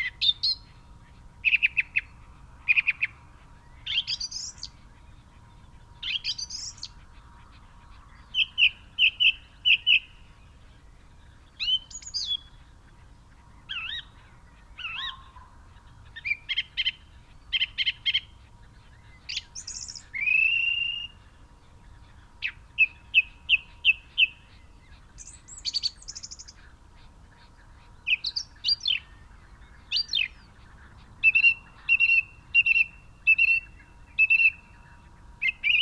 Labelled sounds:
Song Thrush (Turdus philomelos)
- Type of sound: song